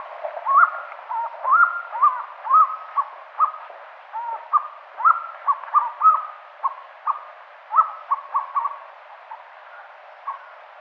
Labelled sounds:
Striated Laughingthrush (Grammatoptila striata)
- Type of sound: song
- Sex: male
- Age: adult
- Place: below Lama Camp, north slope, India
- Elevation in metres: 2100
- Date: 2024-02-24 06:30